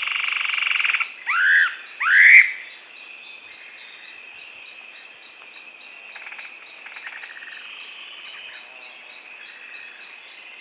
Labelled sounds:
Cryptic Treehunter (Cichlocolaptes mazarbarnetti)
- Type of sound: dawn song